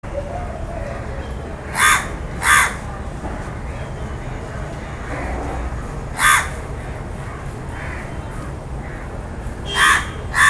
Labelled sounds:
House Crow (Corvus splendens)
- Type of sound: call
- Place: Bardez (near Calangute), North Goa, Goa, India
- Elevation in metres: 10
- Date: 2014-11-16 14:00